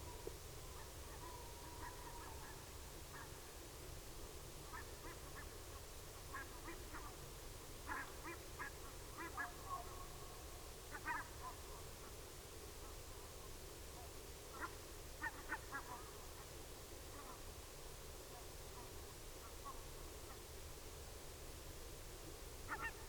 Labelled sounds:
Barnacle Goose (Branta leucopsis)
- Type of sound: flight call, nocturnal flight call
- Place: Tjele, Viborg Municipality, Central Denmark Region, Denmark
- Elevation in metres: 10
- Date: 2022-12-24 03:30